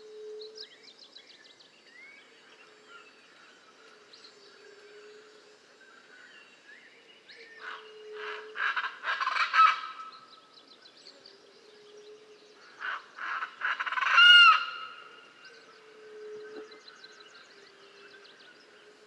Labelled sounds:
Rufous-bellied Chachalaca (Ortalis wagleri)